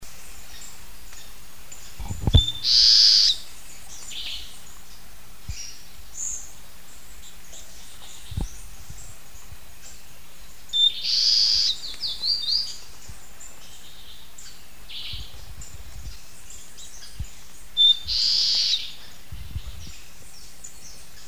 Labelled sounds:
Ochre-rumped Antbird (Drymophila ochropyga)
- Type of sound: song
- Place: Serra do Mar National Park - Santa Virginia - Sao Paulo State, Brazil
- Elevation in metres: 1000
- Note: espontaneus vocalization